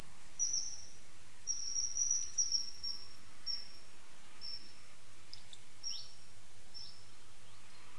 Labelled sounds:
Common Kingfisher (Alcedo atthis)
- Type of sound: call
- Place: Miszkowice (near Bukówka), Kamienna Góra County, Lower Silesian Voivodeship, Poland
- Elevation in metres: 550
- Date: 2020-10-09 15:25